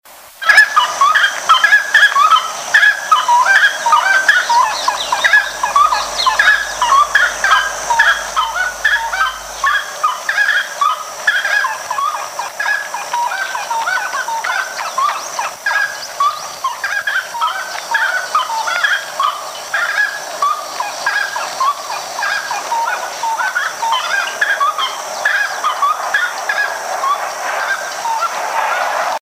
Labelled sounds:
Grey-cowled Wood Rail (Aramides cajaneus)
- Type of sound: song
- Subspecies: cajaneus
- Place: Reserva Ecológica Costanera Sur, Buenos Aires, Argentina
- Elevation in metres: 0
- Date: 2007-01-20